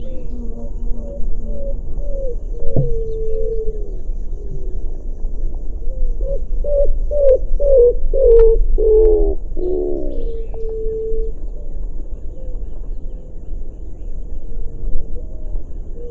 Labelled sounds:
Greater Roadrunner (Geococcyx californianus)
- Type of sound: song
- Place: General Bravo, Nuevo León, Mexico
- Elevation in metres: 260
- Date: 2017-07-17 10:30